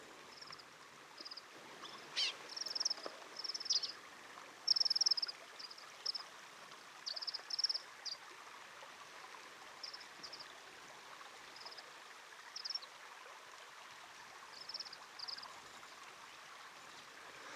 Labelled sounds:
Brown Accentor (Prunella fulvescens)
- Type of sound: call
- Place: Mankhan, Khovd, Mongolia
- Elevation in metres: 3100
- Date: 2022-08-26 09:00